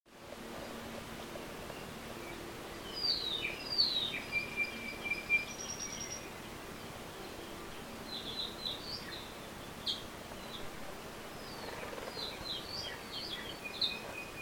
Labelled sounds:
Apapane (Himatione sanguinea)
- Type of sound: call, song
- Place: Hanapepe, Kauai, Hawaii, United States
- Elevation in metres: 1200
- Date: 2011-12-25 09:30
- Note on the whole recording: Eyes on a pair of 'Apapane for entire clip - the two birds were exchanging perches, as well as making the wing flutter sounds without flying. Xmas morning is a good time to record in the Alakai swamp - no helicopters in the air!